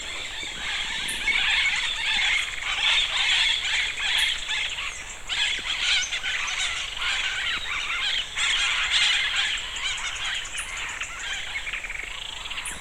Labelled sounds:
Scarlet-fronted Parakeet (Psittacara wagleri)
- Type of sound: call
- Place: Canoabo area, Carabobo, Venezuela
- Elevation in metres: 200
- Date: 1997-12-23 09:30
- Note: ID certainty 100%. (Archiv. tape 63 side B track 30 seq. A)